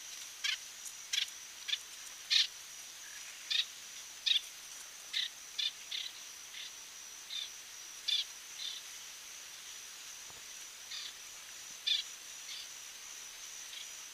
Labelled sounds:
Eurasian Reed Warbler (Acrocephalus scirpaceus)
- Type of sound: call